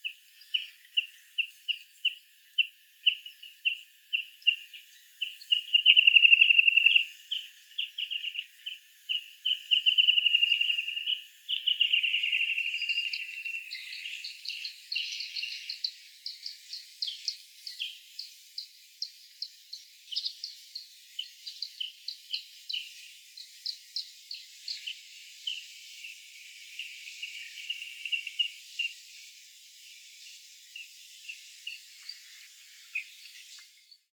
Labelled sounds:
Reed Parrotbill (Calamornis heudei)